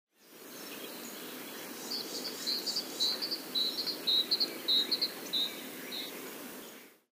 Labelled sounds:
Canyon Wren (Catherpes mexicanus)
- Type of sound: call
- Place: Pinnacles Trail, Big Bend National Park, Brewster Co., Texas, United States
- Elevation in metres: 2000
- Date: 2011-06-22 09:47